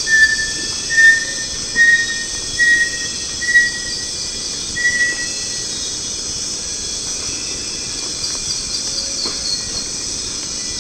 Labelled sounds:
Bartlett's Tinamou (Crypturellus bartletti)
- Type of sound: song